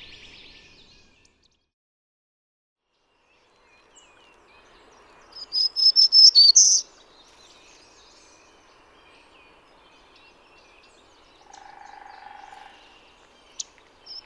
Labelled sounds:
Black-throated Green Warbler (Setophaga virens)